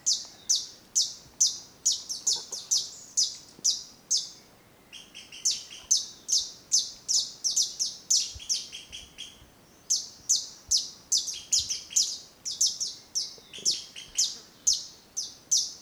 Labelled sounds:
Brown Violetear (Colibri delphinae)
- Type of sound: song